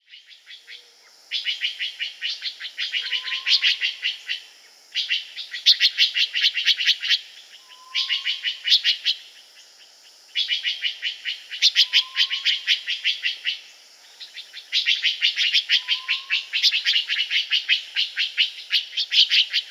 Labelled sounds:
Yellow-billed Blue Magpie (Urocissa flavirostris)
- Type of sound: call
- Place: Kalsee Eco-Lodge, Annapurna, Pokhara, Nepal
- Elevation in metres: 1900
- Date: 2023-10-29 07:24
- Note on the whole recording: three individuals